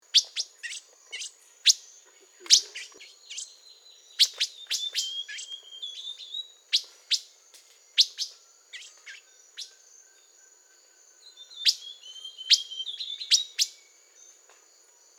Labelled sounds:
Amazonian Grosbeak (Cyanoloxia rothschildii)
- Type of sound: call
- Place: Cristalino Jungle Lodge, MT, Brazil
- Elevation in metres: 250
- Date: 2009-09-17 09:00